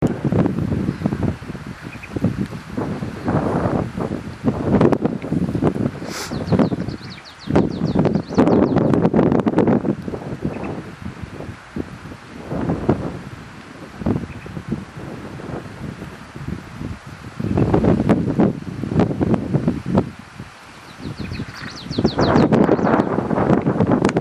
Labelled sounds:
Stripe-tailed Yellow Finch (Sicalis citrina)
- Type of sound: song
- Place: Porto Estrela, Mato Grosso aproximadamente, Brazil
- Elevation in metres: 700
- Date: 2017-06-20 08:30